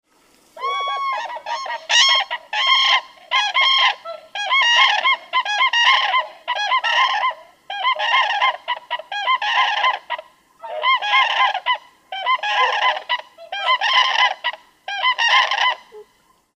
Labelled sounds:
Common Crane (Grus grus)
- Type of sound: song
- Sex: female, male
- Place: Gmina Zatory (near Burlaki), pułtuski, mazowieckie, Poland
- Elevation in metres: 80
- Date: 2015-02-28 16:00
- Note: Pair in duet